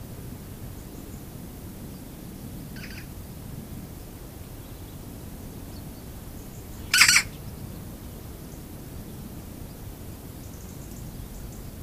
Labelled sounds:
Eurasian Magpie (Pica pica)
- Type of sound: call
- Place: Barleycove, County Cork, Ireland
- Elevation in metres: 0
- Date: 2022-10-23 07:30